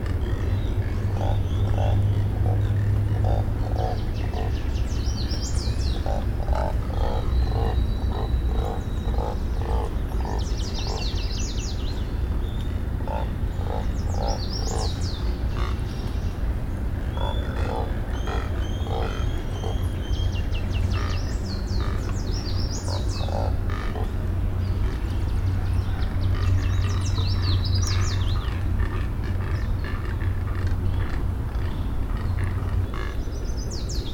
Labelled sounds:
Neotropic Cormorant (Nannopterum brasilianum)
- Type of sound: song
- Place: Costa del Este, near Panama City, Panama
- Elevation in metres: 0
- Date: 2018-04-22 06:35
- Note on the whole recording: Many cormorants perched above me. Traffic noise. Recording was edited for length